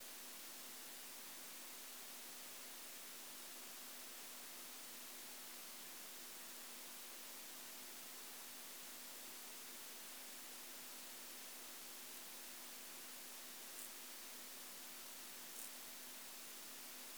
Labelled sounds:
Field Grasshopper (Chorthippus brunneus)
- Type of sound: calling song
- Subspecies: brunneus
- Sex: male
- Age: adult
- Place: Valais, Hohtenn – Ladu, Switzerland
- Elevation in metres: 1100
- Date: 1991-07-23
- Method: studio recording